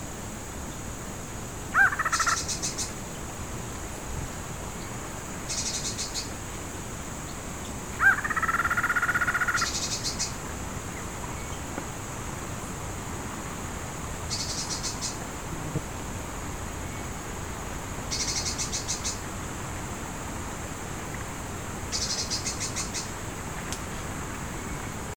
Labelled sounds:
Black-crowned Antshrike (Thamnophilus atrinucha)
- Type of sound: alarm call